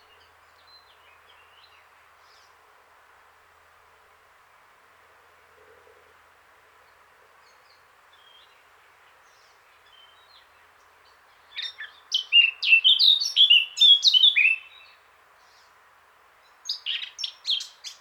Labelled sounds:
Eurasian Blackcap (Sylvia atricapilla)